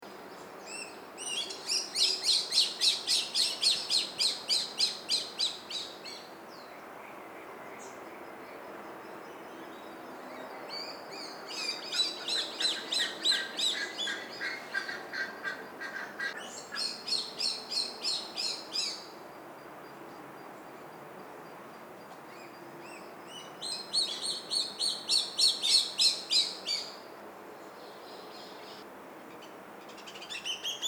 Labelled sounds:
Biscutate Swift (Streptoprocne biscutata)
- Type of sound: flight call
- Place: Vila Velha State Park, Paraná state, Brazil
- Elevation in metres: 850
- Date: 2013-07-04 17:30